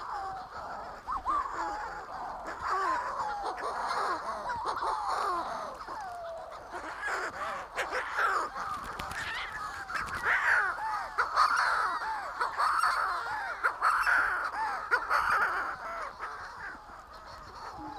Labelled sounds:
Manx Shearwater (Puffinus puffinus)
- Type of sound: call